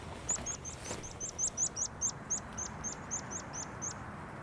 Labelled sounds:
Meadow Pipit (Anthus pratensis)
- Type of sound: flight call
- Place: Gmina Rydzyna (near Dąbcze), leszczyński, Greater Poland Voivodeship, Poland
- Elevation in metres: 90
- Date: 2021-11-13 09:00
- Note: Small artificial water reservoir. One bird just after take off. Recorder Zoom H5+ Sennheiser MKE 600. No edit